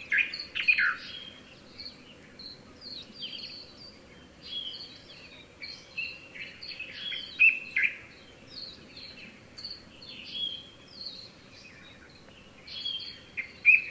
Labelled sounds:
White-spectacled Bulbul (Pycnonotus xanthopygos)
- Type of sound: song